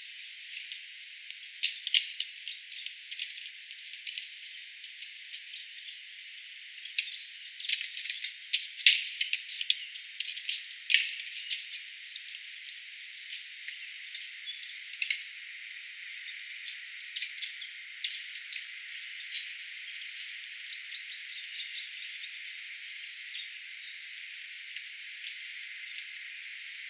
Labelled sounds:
Red Crossbill (Loxia curvirostra)
- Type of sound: song